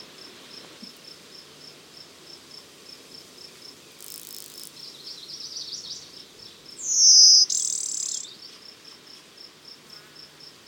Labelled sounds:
Blue-winged Warbler (Vermivora cyanoptera)
- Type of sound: song
- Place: Wilton, Hillsborough County, New Hampshire, United States
- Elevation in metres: 220
- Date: 2021-06-06 11:00